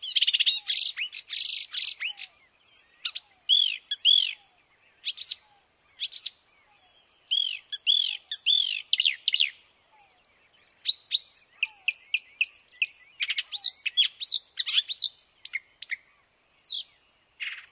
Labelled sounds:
Marsh Warbler (Acrocephalus palustris)